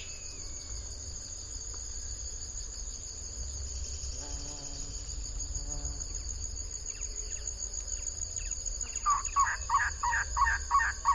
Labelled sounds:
Elegant Trogon (Trogon elegans)
- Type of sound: song